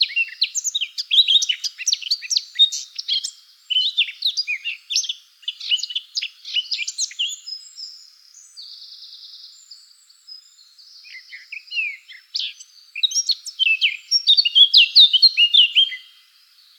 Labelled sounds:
Eurasian Blackcap (Sylvia atricapilla)
- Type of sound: song